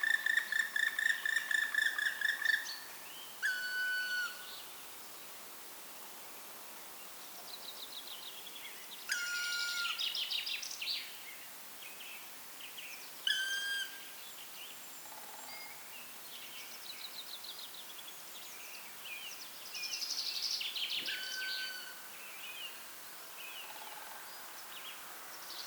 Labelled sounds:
Black Woodpecker (Dryocopus martius)